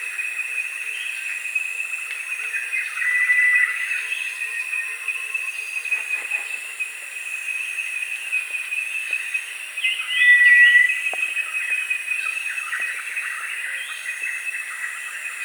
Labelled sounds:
Brown Illadopsis (Illadopsis fulvescens)
- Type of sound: song